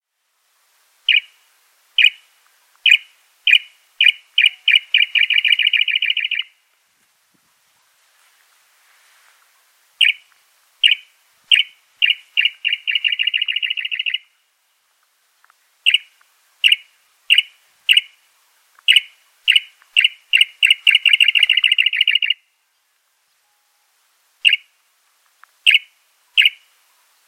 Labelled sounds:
Little Rush Warbler (Bradypterus baboecala)
- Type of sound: song
- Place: Kowie River valley, Bathurst District, Eastern Cape, South Africa
- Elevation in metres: 110
- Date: 2020-09-28 11:35
- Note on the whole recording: Calling from riverside vegetation